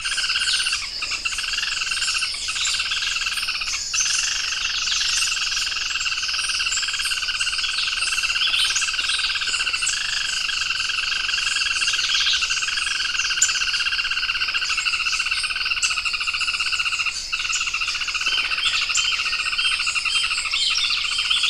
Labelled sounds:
Plain-brown Woodcreeper (Dendrocincla fuliginosa)
- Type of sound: rattle
- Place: Casa Maria, Carabobo, Venezuela
- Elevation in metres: 700
- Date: 2003-07-23 06:00
- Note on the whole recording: ID certainty 90%. (Archiv. tape 171 side B track 6 seq. A)